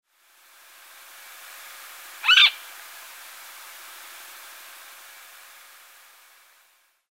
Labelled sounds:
Spot-winged Falconet (Spiziapteryx circumcincta)
- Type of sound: song
- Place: PN Lihue Calel, La Pampa, Argentina
- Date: 1994-07-13